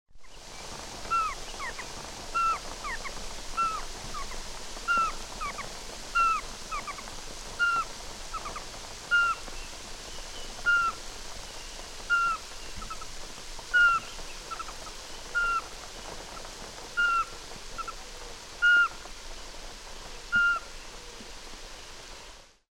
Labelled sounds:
Eurasian Pygmy Owl (Glaucidium passerinum)
- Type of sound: call, song
- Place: Wallonie, Belgium
- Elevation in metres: 200
- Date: 2021-03-22 00:00